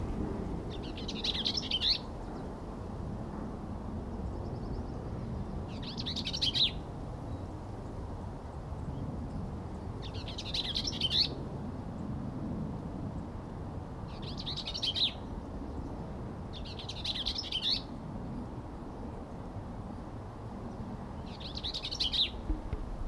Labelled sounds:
Bell's Vireo (Vireo bellii)
- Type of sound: song
- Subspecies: arizonae
- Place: Sam Lena Park (near Tucson), Pima County, Arizona, United States
- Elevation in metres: 750
- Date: 2019-05-17 07:00
- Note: Amplified in Audacity to peak amplitude of -3.0 dB. Zoom H1 recorder. Singing from mesquite bosque, approx. 3m up